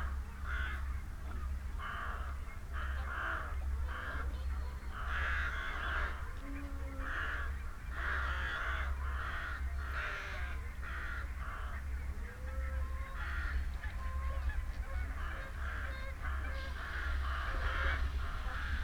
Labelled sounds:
Rook (Corvus frugilegus)